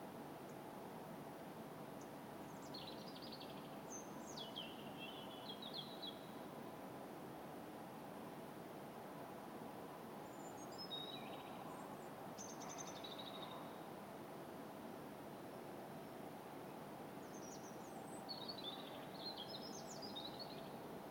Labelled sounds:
European Robin (Erithacus rubecula)
- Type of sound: song
- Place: Reims, Marne, Grand Est, France
- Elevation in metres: 100
- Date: 2020-04-10 07:30